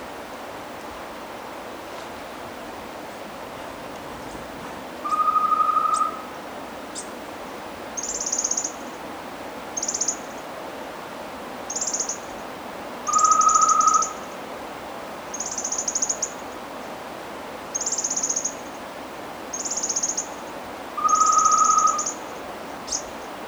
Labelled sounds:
Slender-billed Scimitar Babbler (Pomatorhinus superciliaris)